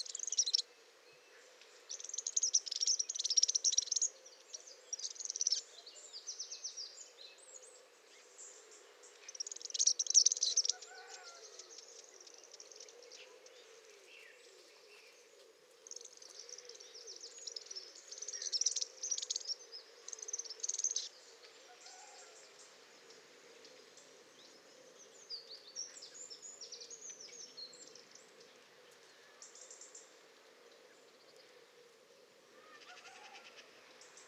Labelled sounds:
Common Grasshopper Warbler (Locustella naevia)